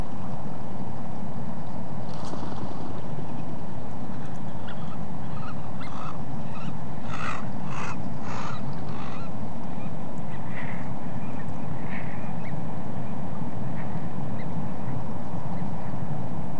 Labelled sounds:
Eurasian Wigeon (Mareca penelope)
- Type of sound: nocturnal flight call
- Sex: female
- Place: Ballyvoge, Cork, County Cork, Ireland
- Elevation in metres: 50
- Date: 2021-10-08 03:00